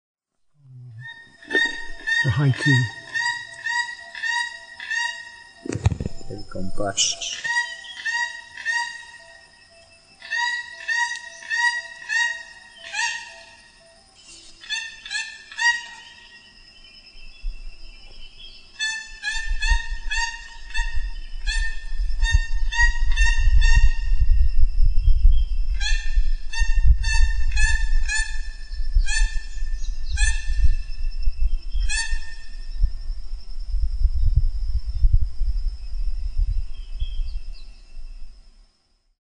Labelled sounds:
Plate-billed Mountain Toucan (Andigena laminirostris)
- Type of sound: song
- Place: Ricaurte, RN La Planada, Narino, Colombia
- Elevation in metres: 2900
- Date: 2020-02-06 16:30